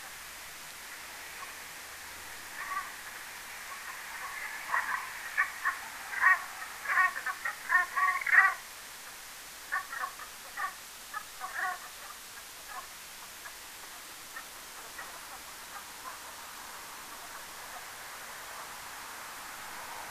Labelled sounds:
Brant Goose (Branta bernicla)
- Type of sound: flight call, nocturnal flight call
- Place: Saint-Vincent-sur-Jard, Vendée, Pays de la Loire, France
- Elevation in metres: 10
- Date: 2021-10-12 23:24